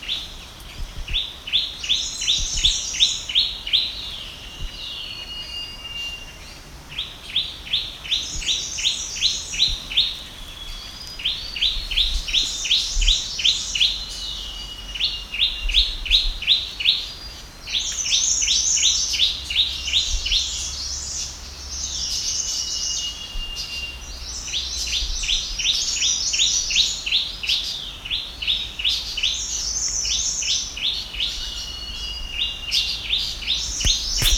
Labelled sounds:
Clicking Shrike-babbler (Pteruthius intermedius)